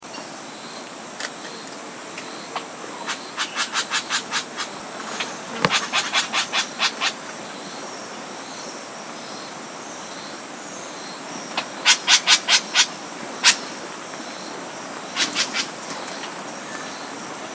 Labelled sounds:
Black-cheeked Ant Tanager (Habia atrimaxillaris)
- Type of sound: call
- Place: Puntarenas, Costa Rica
- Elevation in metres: 260
- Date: 2012-08-18 11:30